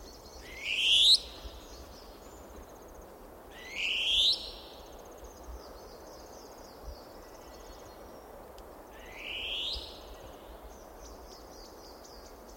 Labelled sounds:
Pacific Long-tailed Cuckoo (Urodynamis taitensis)
- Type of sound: call